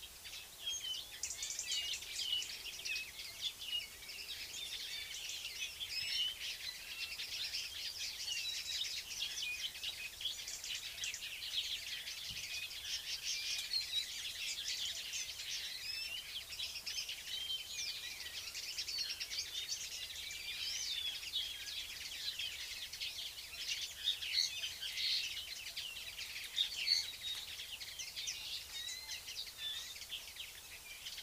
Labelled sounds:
Common Linnet (Linaria cannabina)